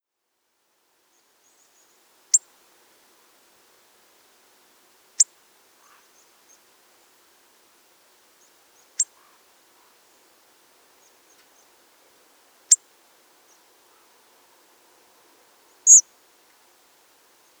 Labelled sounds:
Hawfinch (Coccothraustes coccothraustes)
- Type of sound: call
- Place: Træna, Norway
- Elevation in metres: 0
- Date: 2016-09-22 16:00